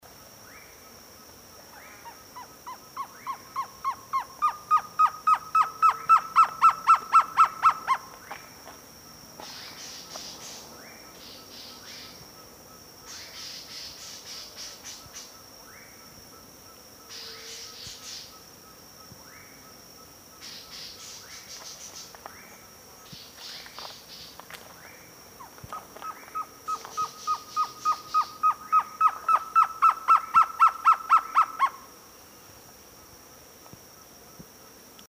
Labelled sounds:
Surucua Trogon (Trogon surrucura)
- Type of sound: song
- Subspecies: surrucura
- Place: Turmalina, SP, Brazil
- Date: 2009-12-26 18:55